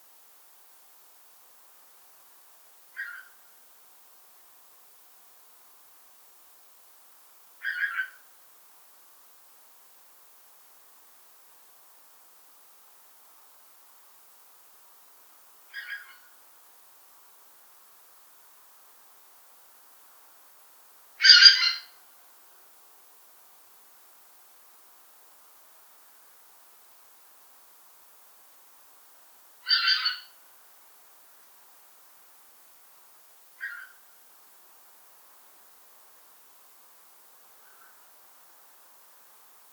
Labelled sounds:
Greater White-fronted Goose (Anser albifrons)
- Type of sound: flight call, nocturnal flight call
- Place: Arnhem, Arnhem, Gelderland, Netherlands
- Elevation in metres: 10
- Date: 2019-10-20 03:12